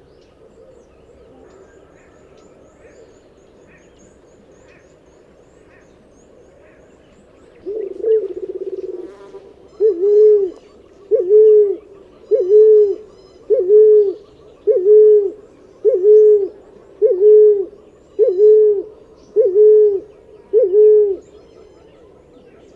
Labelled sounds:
Mourning Collared Dove (Streptopelia decipiens)
- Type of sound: song